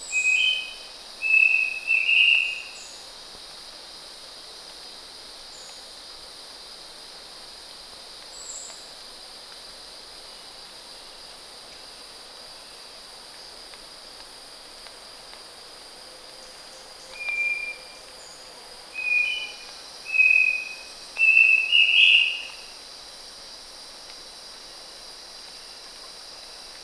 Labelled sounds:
Brush Cuckoo (Cacomantis variolosus)
- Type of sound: song